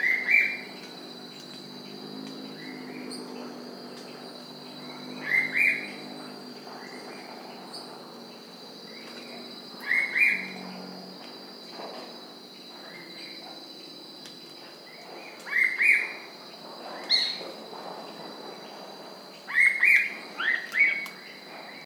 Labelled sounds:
Ornate Pitta (Pitta concinna)